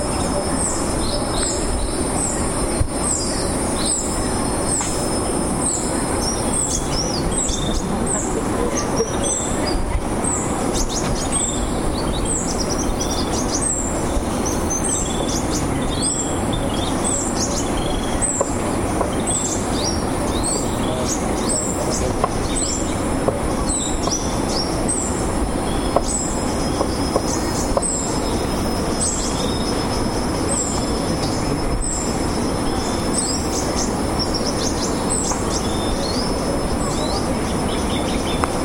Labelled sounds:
Ruby-cheeked Sunbird (Chalcoparia singalensis)
- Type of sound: call
- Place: Poring Hot Springs, Sabah, Borneo, Malaysia
- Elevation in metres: 460
- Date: 2012-11-30 10:25
- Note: from the canopy walkway, hence the human voices